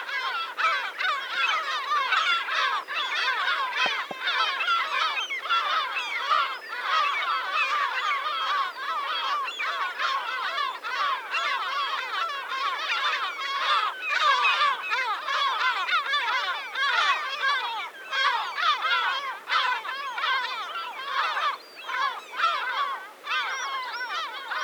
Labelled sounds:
Lesser Black-backed Gull (Larus fuscus)